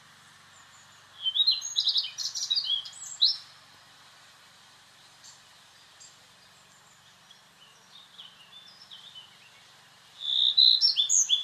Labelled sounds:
Common Redstart (Phoenicurus phoenicurus)
- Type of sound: song